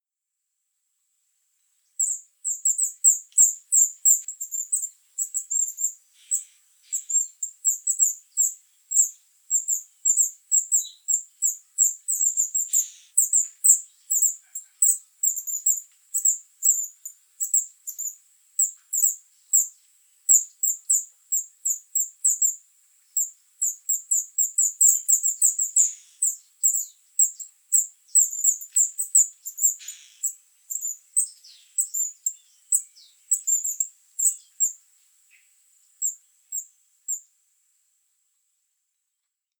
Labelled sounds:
African Pygmy Kingfisher (Ispidina picta)
- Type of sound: call, duet
- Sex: female, male
- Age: adult
- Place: Farasuto Forest, Gambia
- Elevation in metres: 10
- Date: 2021-11-23 11:33